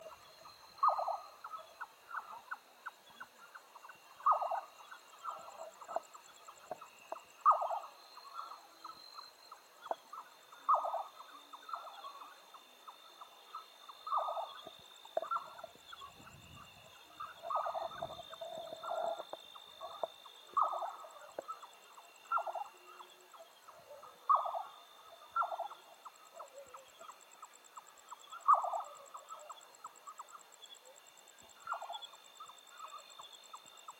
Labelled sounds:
Jerdon's Nightjar (Caprimulgus atripennis)
- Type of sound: call
- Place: Kashid, Raigad, Maharashtra, India
- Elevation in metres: 240
- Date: 2011-03-12 21:03